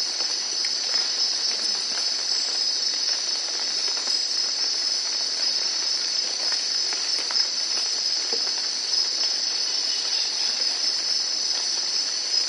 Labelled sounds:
Spot-tailed Sparrowhawk (Accipiter trinotatus)
- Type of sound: call